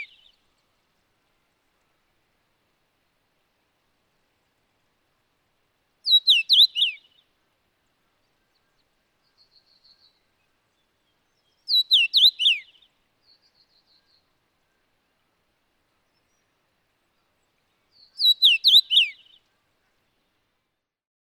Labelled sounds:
Common Rosefinch (Carpodacus erythrinus)